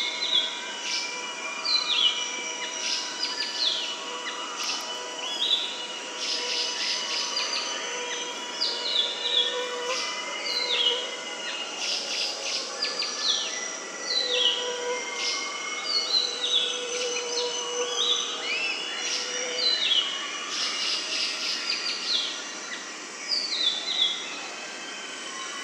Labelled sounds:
Sunda Frogmouth (Batrachostomus cornutus)
- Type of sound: call